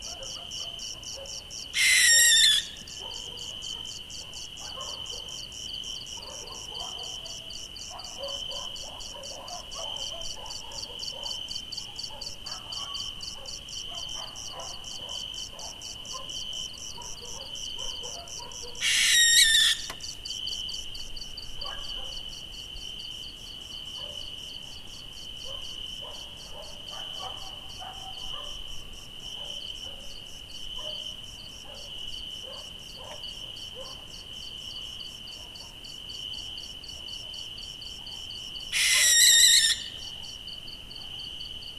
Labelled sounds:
Western Barn Owl (Tyto alba)
- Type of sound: alarm call
- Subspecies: guttata
- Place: Körösnagyharsány, Sarkad District, Békés County, Hungary
- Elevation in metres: 90
- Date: 2021-08-20 21:41